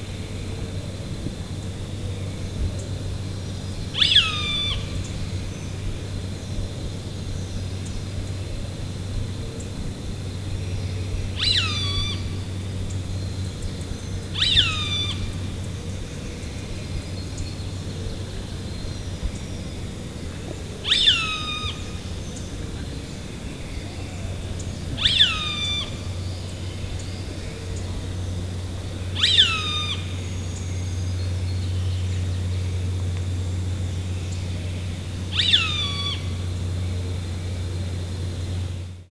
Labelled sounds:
Roadside Hawk (Rupornis magnirostris)
- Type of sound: call